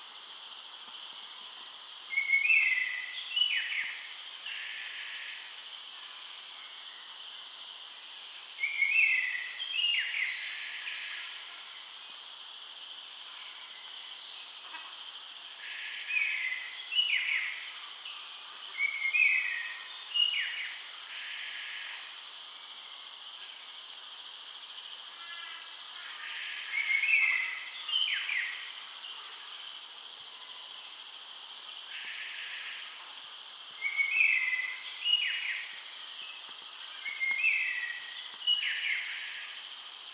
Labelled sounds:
Orange Ground Thrush (Geokichla gurneyi)
- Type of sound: song